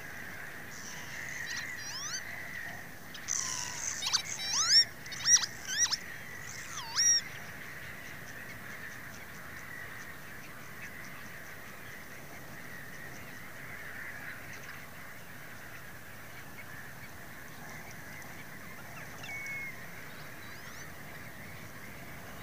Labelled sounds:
Northern Lapwing (Vanellus vanellus)